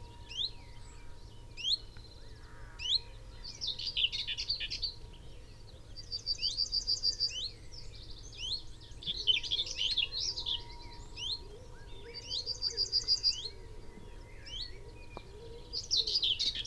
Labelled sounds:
Common Chiffchaff (Phylloscopus collybita)
- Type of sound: song